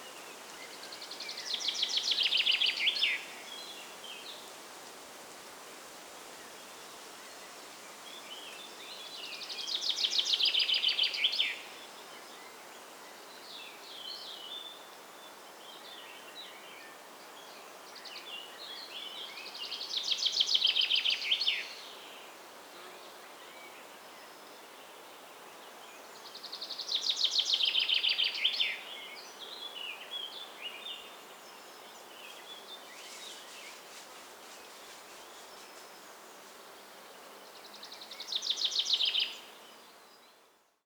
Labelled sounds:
Common Chaffinch (Fringilla coelebs)
- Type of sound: song